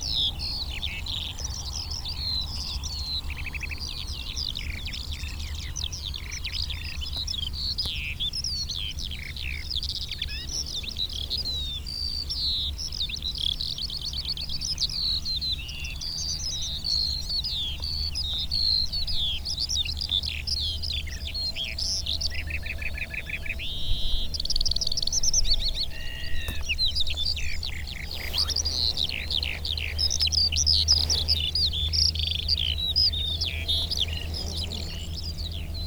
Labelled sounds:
Eurasian Skylark (Alauda arvensis)
- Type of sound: song